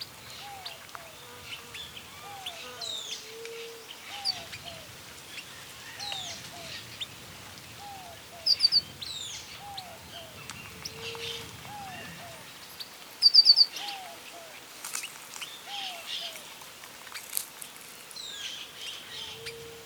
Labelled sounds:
Scrub Euphonia (Euphonia affinis)
- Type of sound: song